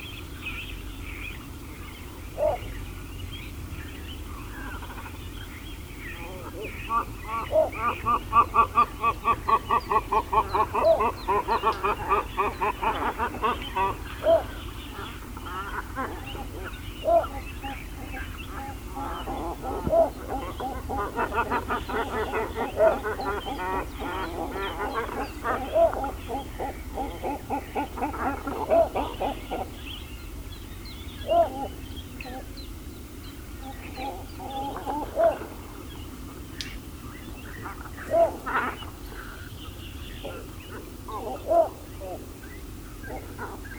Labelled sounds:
Little Bittern (Ixobrychus minutus)
- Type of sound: song